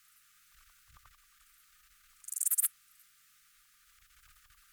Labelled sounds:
Zapatero's Saddle Bush-cricket (Albarracinia zapaterii)
- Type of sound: calling song
- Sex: male
- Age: adult
- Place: Granada, Puerto de Pinar, Sierra e Segura, südöstl. Santiago de la Espada, Spain
- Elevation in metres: 1550
- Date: 1980-09-18 12:15
- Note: Filename: edza8024.wav; light: sun; tape no.: U20/80g; oder CH2025